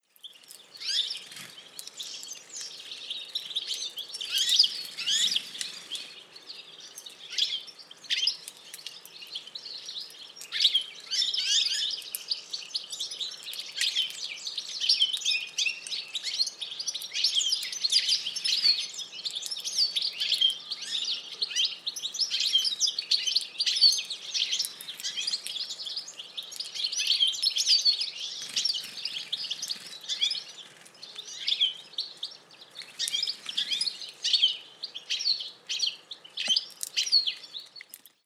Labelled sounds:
European Goldfinch (Carduelis carduelis)
- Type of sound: call
- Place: Umeå stad, Västerbottens län, Sweden
- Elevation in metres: 10
- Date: 2021-11-08 14:30